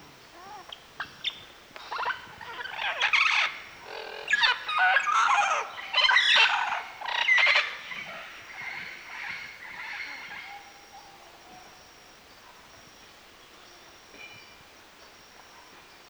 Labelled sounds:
Northern Mealy Amazon (Amazona guatemalae)
- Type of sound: call